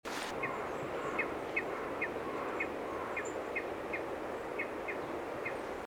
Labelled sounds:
Scottish Crossbill (Loxia scotica)
- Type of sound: alarm call
- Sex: male
- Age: adult
- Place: Eurabol, Cataibh, Na Gàidhealtachd, Scotland, United Kingdom
- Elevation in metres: 10
- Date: 2020-12-01 13:15
- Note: Excitement calls from an adult male with faint wingbars